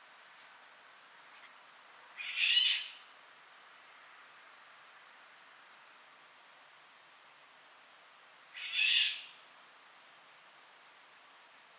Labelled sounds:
Eurasian Golden Oriole (Oriolus oriolus)
- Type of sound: call